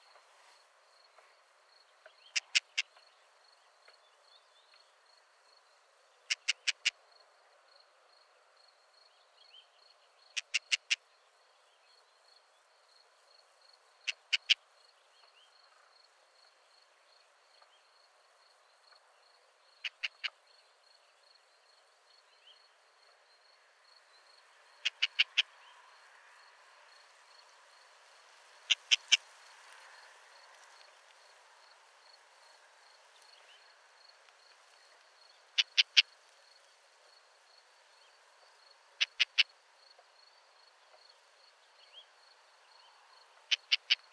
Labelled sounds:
Lesser Grey Shrike (Lanius minor)
- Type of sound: call